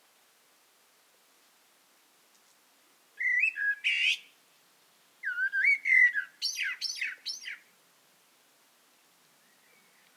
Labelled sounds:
Common Blackbird (Turdus merula)
- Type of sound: song